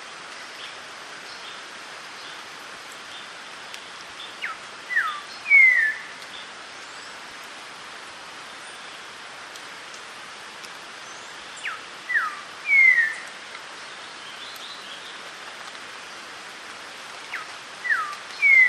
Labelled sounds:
Blue-grey Saltator (Saltator coerulescens)
- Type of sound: song